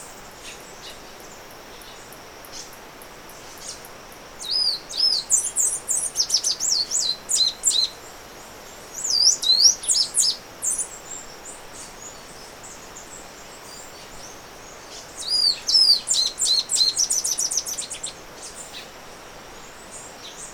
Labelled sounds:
Tricolored Brushfinch (Atlapetes tricolor)
- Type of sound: song